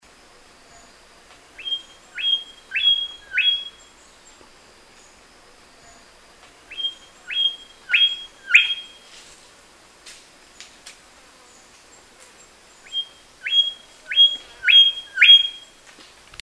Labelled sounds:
Rusty-breasted Whistler (Pachycephala fulvotincta)
- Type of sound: song
- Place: Flores, East of Labuanbajo, Indonesia
- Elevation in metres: 360
- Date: 2015-06-28 16:00